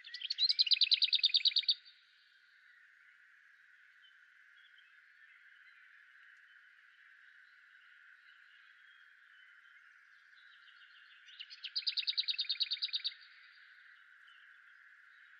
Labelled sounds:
Lesser Whitethroat (Curruca curruca)